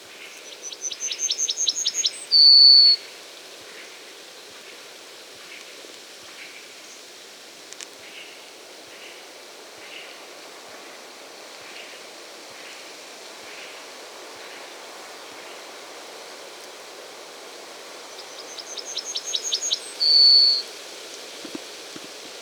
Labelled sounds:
Pine Bunting (Emberiza leucocephalos)
- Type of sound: call, song
- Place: Kabansky District, Buryatiya Republits, Russian Federation
- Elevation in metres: 460
- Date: 2019-06-23 05:00